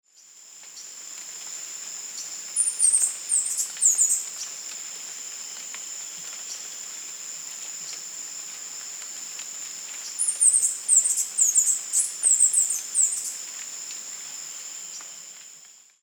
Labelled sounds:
Band-tailed Barbthroat (Threnetes ruckeri)
- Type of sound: song
- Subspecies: ruckeri
- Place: Esmeraldas: Playa de Oro, village and vicinity, Río Santiago, Ecuador
- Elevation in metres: 60
- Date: 1997-04-15